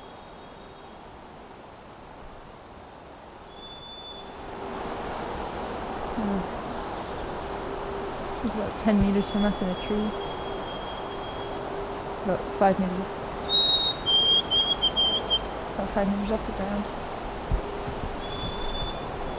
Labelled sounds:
White-throated Sparrow (Zonotrichia albicollis)
- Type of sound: song